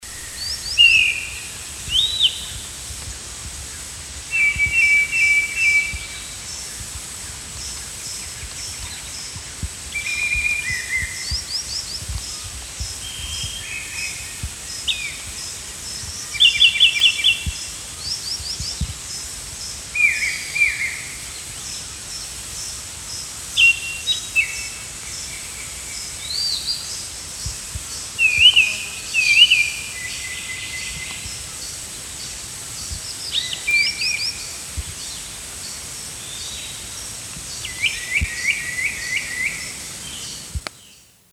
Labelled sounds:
Lawrence's Thrush (Turdus lawrencii)
- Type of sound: song
- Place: Orellana: 'Maxus' road km 37 (27 km SSE Pompeya), Ecuador
- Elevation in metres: 250
- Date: 1994-11-13